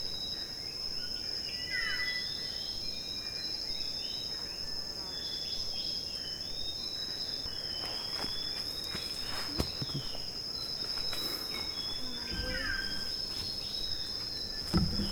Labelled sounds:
Forest Robin (Stiphrornis erythrothorax)
- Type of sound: song